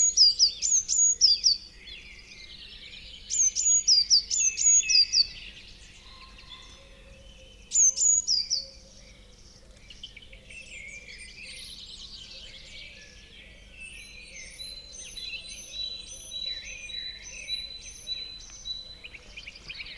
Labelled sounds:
Eurasian Blue Tit (Cyanistes caeruleus)
- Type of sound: call